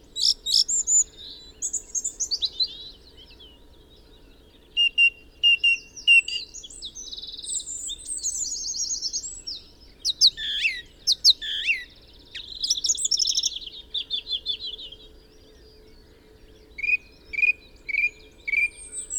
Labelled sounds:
Song Thrush (Turdus philomelos)
- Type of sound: song